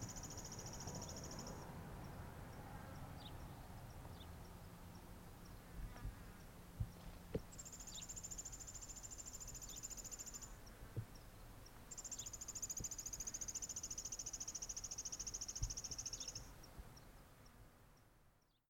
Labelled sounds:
Arabian Babbler (Argya squamiceps)
- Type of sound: call